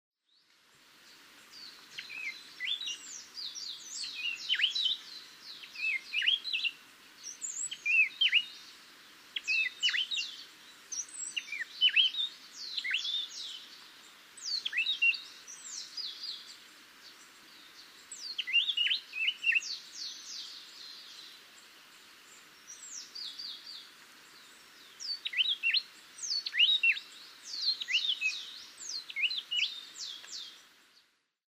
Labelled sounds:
Grey-breasted Wood Wren (Henicorhina leucophrys)
- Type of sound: song
- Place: Chamicero del Perijá Proaves Reserve, Cesar, Colombia
- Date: 2021-11-12 05:30